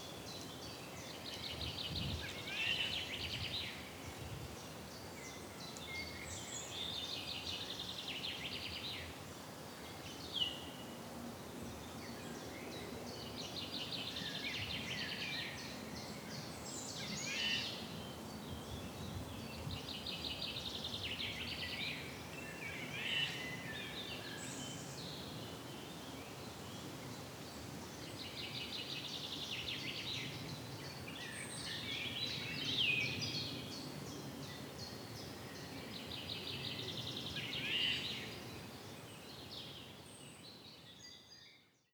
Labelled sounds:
Eurasian Golden Oriole (Oriolus oriolus)
- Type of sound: call